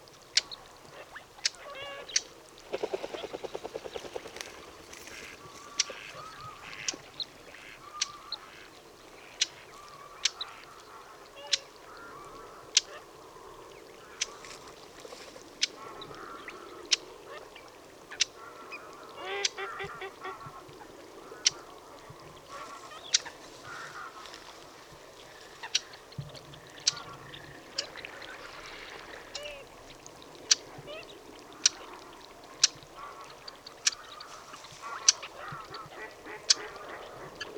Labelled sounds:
Paddyfield Warbler (Acrocephalus agricola)
- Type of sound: call